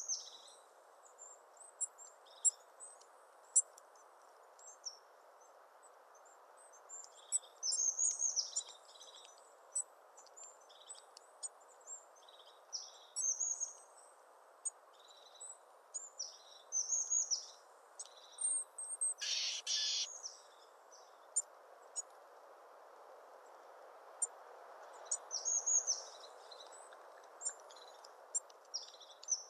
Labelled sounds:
Willow Tit (Poecile montanus)
- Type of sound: call